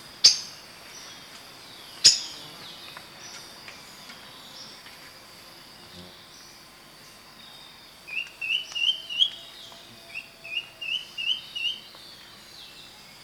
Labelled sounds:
Grey-throated Leaftosser (Sclerurus albigularis)